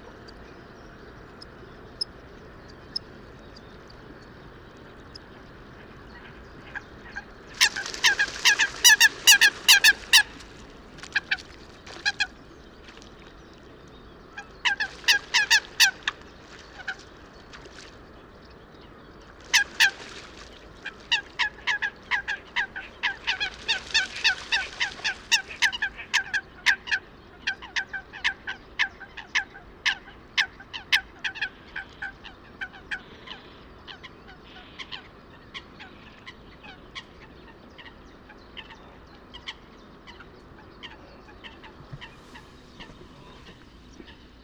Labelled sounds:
Eurasian Coot (Fulica atra)
- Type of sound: call
- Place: Konstanz (near Moos), Freiburg, Baden-Württemberg, Germany
- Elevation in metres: 400
- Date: 2023-04-19 10:30